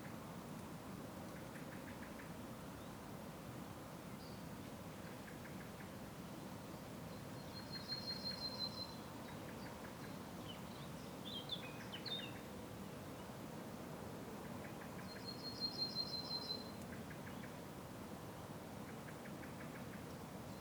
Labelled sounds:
Yellowhammer (Emberiza citrinella)